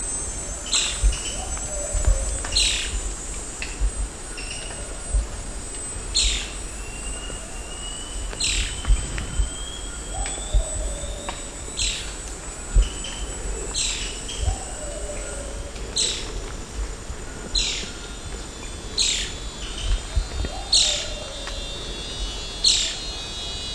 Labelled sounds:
Southern Chestnut-tailed Antbird (Sciaphylax hemimelaena)
- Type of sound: call
- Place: Noel Kempff Mercado National Park, Los Fierros, Bolivia
- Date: 2002-10-28
- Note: Perch height 1 m. Distance to mike: 10 m. male and female churring alarm call. Habitat: Evergreen lowland forest, Terra firme forest. Ref: NKM01B181